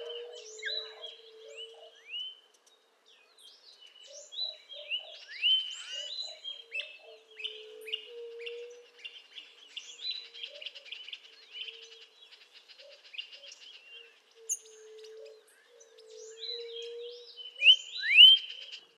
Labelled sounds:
Cinnamon-bellied Saltator (Saltator grandis)
- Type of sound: song